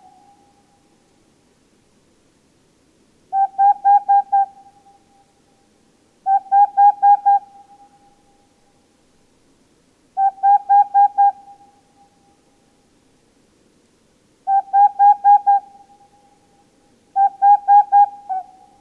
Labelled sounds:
Boreal Owl (Aegolius funereus)
- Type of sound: song